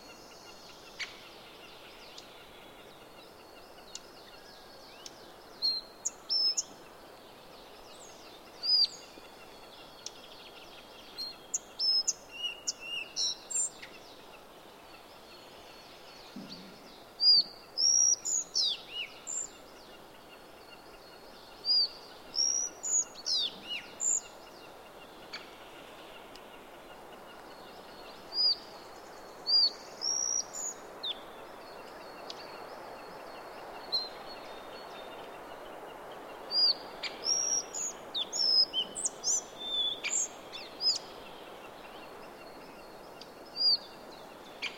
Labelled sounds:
Collared Flycatcher (Ficedula albicollis)